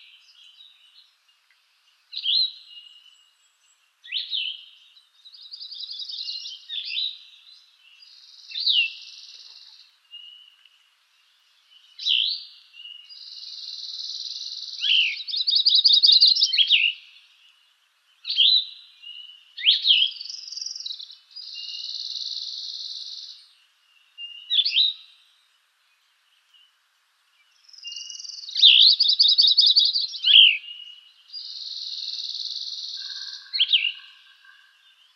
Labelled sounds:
Cassin's Vireo (Vireo cassinii)
- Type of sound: song